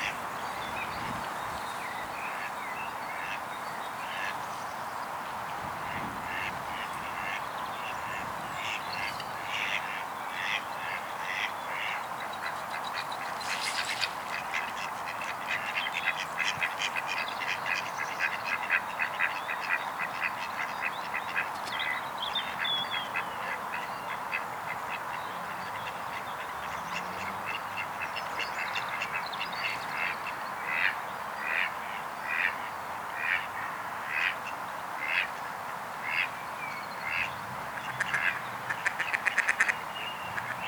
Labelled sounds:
Mallard (Anas platyrhynchos)
- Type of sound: call